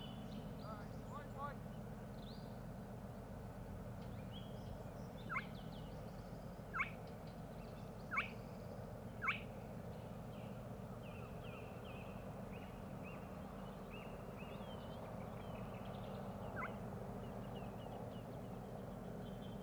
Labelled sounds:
Spotted Crake (Porzana porzana)
- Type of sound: song